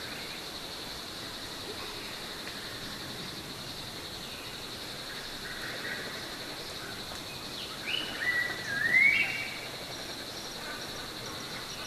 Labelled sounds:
Tanzanian Illadopsis (Illadopsis distans)